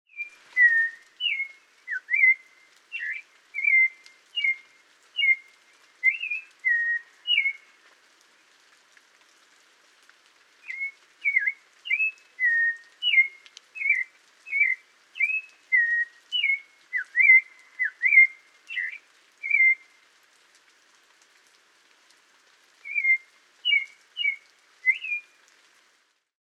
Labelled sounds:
Clay-colored Thrush (Turdus grayi)
- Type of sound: song
- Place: Sendero los Quetzales (Cerro Punta side), Panama
- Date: 2015-03-03 05:00